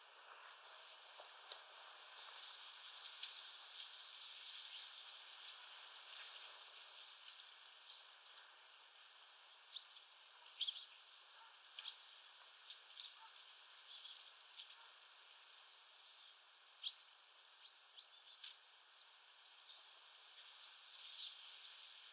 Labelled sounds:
Yellow-browed Warbler (Phylloscopus inornatus)
- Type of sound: call
- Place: Ouessant, Finistère, Bretagne, France
- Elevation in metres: 30
- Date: 2017-10-30 10:00